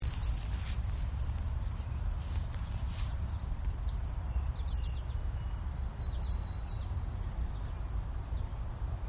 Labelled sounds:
American Yellow Warbler (Setophaga aestiva)
- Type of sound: song
- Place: Cambridge, Middlesex County, Massachusetts, United States
- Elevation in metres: 0
- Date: 2019-07-04 14:30